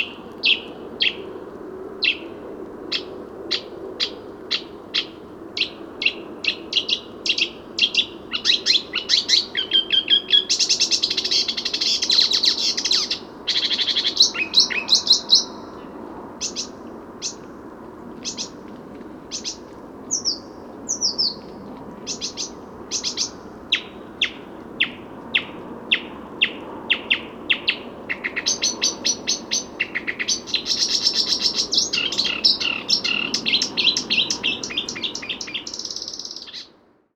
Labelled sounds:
Marsh Warbler (Acrocephalus palustris)
- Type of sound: song